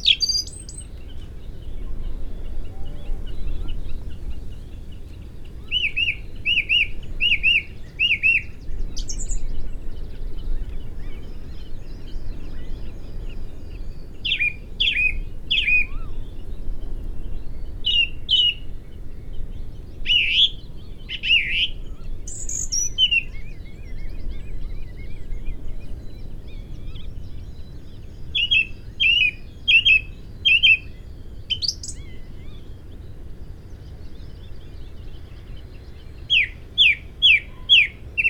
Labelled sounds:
Song Thrush (Turdus philomelos)
- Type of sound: song